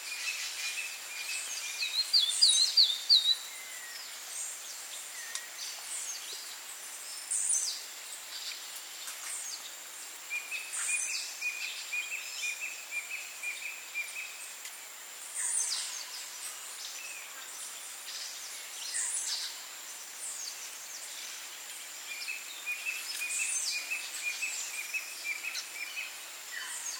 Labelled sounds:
Tropical Gnatcatcher (Polioptila plumbea)
- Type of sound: song